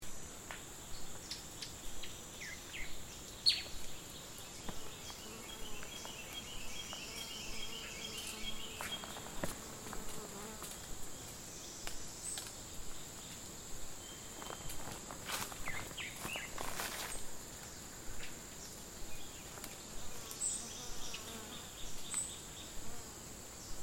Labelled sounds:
Red-tailed Greenbul (Criniger calurus)
- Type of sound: song
- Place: Lobeke National park, in the trail to Gran savanna, Cameroon
- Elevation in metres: 440
- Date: 2019-03-14 11:00